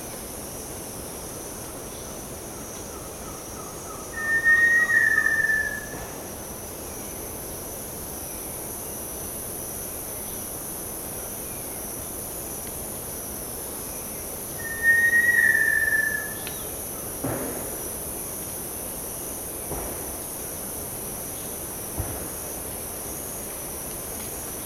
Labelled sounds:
Little Tinamou (Crypturellus soui)
- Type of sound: song